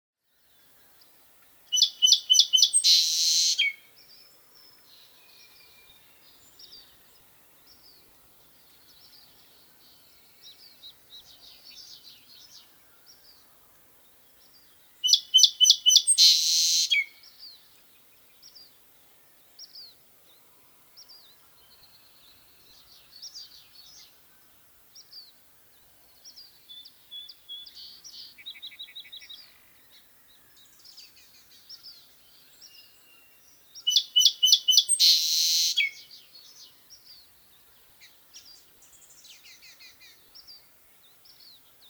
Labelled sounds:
Song Sparrow (Melospiza melodia)
- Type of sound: song
- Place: Bird and Butterfly Garden, Tijuana River Valley Regional Park, San Diego Co, California, United States
- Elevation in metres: 10
- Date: 2021-03-31 06:52